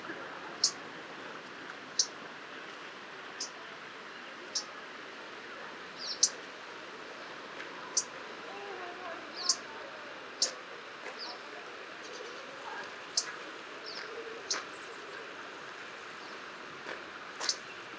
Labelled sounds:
MacGillivray's Warbler (Geothlypis tolmiei)
- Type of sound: call
- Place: Cypress Mountain, Canada
- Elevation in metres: 900
- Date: 2019-07-20 10:00